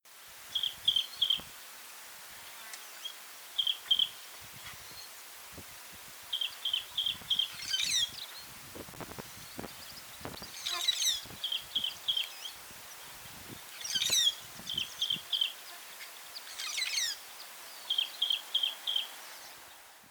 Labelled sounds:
Brown-tailed Apalis (Apalis flavocincta)
- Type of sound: song
- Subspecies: viridiceps
- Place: Qori Jabley area, Woqooyi Galbeed, Somaliland, Somalia
- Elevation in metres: 1100
- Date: 2014-04-04 13:45
- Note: This ssp. sometimes considered a separate species, Brown-tailed Apalis. Coordinates approximate